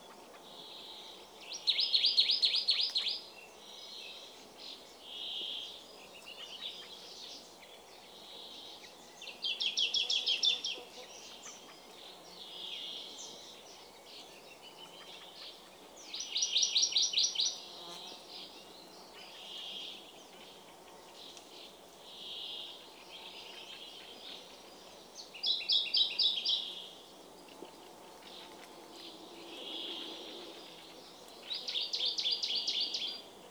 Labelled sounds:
Dusky Warbler (Phylloscopus fuscatus)
- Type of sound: song
- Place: Mirnoye, Turukhansky District, Krasnoyarsk Krai, Russian Federation
- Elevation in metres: 20
- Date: 2017-06-04 05:00